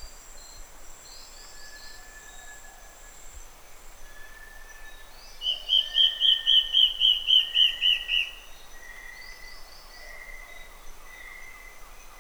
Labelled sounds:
Black-faced Antbird (Myrmoborus myotherinus)
- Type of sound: song